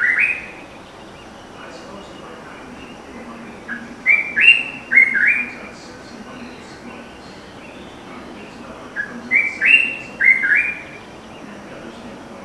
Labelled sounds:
Dark-capped Bulbul (Pycnonotus tricolor)
- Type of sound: song